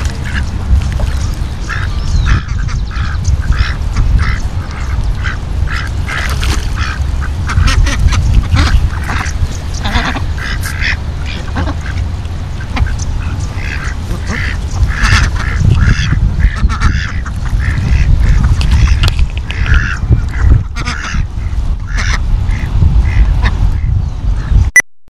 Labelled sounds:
Mallard (Anas platyrhynchos)
- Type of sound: call